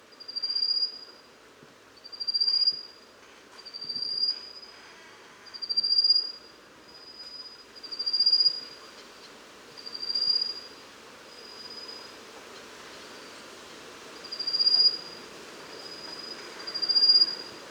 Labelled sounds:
Rufous-faced Warbler (Abroscopus albogularis)
- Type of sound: song
- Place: Alishan Township, Taiwan Province, Taiwan
- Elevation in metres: 1500
- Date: 2020-01-22 11:30